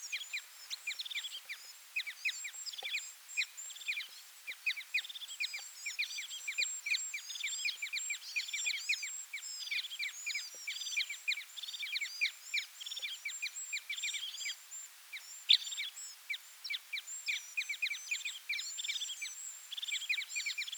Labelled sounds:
Red Crossbill (Loxia curvirostra)
- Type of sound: alarm call, call, flight call
- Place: Bellefontaine, Jura, Bourgogne-Franche-Comté, France
- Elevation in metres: 1200
- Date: 2021-01-01 08:00